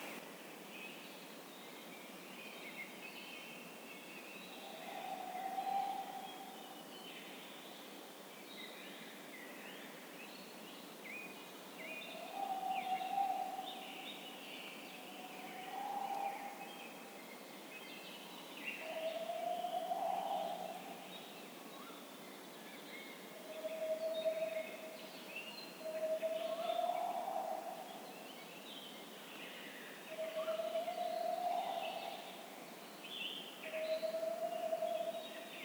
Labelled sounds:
Tawny Owl (Strix aluco)
- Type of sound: call, song
- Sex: female, male
- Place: Fischach (near Augsburg), Schwaben, Bayern, Germany
- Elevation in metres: 500
- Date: 2016-06-15 04:00
- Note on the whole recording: "Trill-[likely] & song -male+call -female" -- in a young beech wood (in mixed forest) -- sound was trapped .(hab.AA) ...vielen dank an 'katha u. max', die meinen recorder vorort brachten! -- wake up from the first birds at morning! -- ---{strong to hear both Owls from 03:08 on}